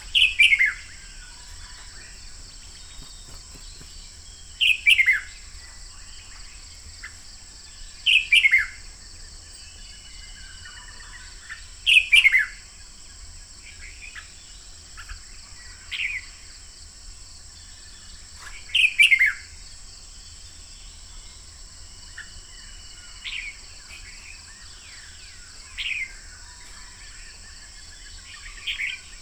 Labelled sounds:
Red-whiskered Bulbul (Pycnonotus jocosus)
- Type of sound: song